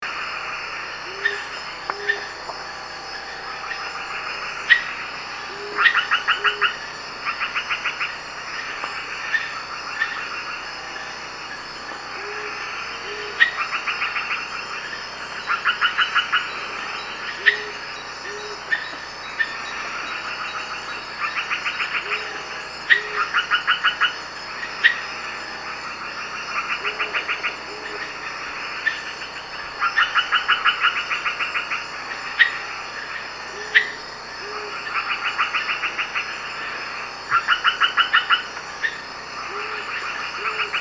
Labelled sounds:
Papuan Hawk-Owl (Uroglaux dimorpha)
- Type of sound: song
- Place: Nimbokrang, Papua, Indonesia
- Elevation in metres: 70
- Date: 2014-07-27 06:54